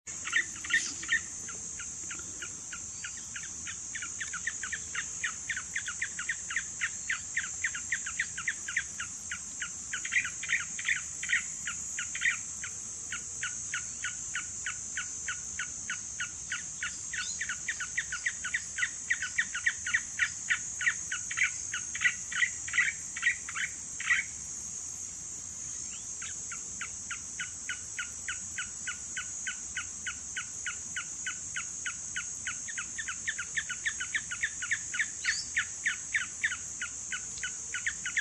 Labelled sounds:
Southern White-fringed Antwren (Formicivora grisea)
- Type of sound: call, song
- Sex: female, male
- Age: adult
- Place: Coqueiro Seco, Alagoas, Brazil
- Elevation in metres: 20
- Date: 2021-05-02 07:30